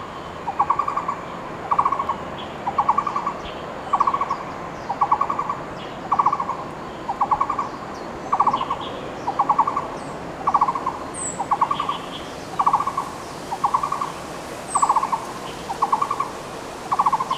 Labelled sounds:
Taiwan Barbet (Psilopogon nuchalis)
- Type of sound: song